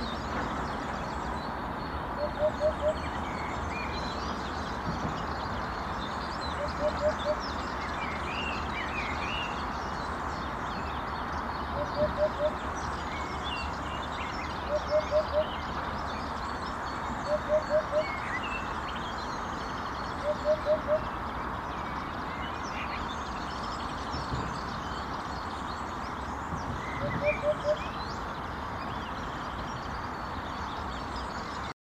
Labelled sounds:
Eurasian Hoopoe (Upupa epops)
- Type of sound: song